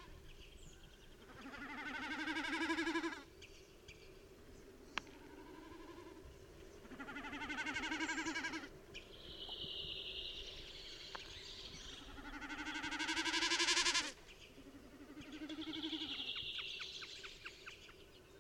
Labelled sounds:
Common Snipe (Gallinago gallinago)